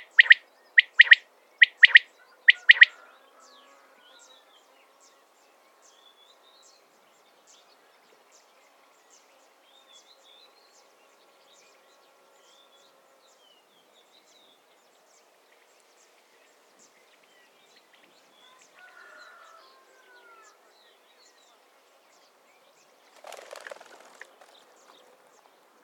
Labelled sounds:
Common Quail (Coturnix coturnix)
- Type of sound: song